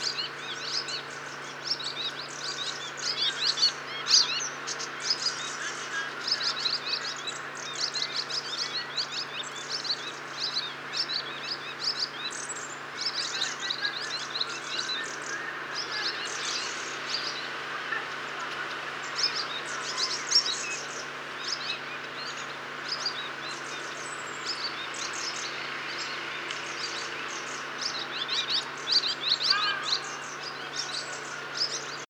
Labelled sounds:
Taiwan Yuhina (Yuhina brunneiceps)